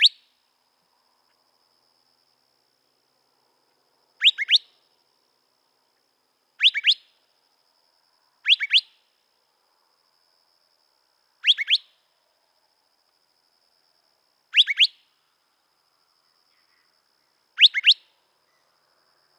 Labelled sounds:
Curve-billed Thrasher (Toxostoma curvirostre)
- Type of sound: call